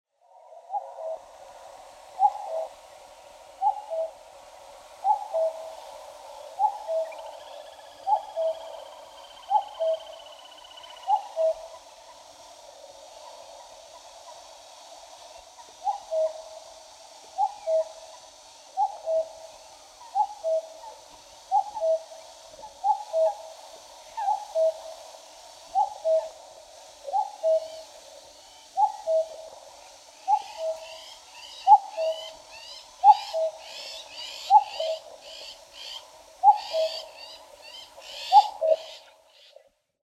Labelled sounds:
Common Cuckoo (Cuculus canorus)
- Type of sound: song
- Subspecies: canorus
- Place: Cape Nanhui, China
- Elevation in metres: 0
- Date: 2020-07-01 11:00